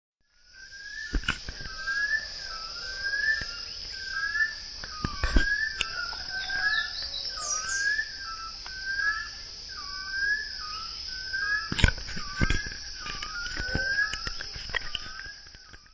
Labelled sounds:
Uniform Crake (Amaurolimnas concolor)
- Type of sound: duet
- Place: Nerópolis, Goiás, Brazil
- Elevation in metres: 850
- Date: 2017-11-05 05:00
- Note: In secondary swamp forest of Fundação Paulo de Tarso, near the city of Nerópolis. There was a pair of them singing in duet, they usually responded to the playback 10 seconds after it. They didn't get out of the forest, but they were really close to us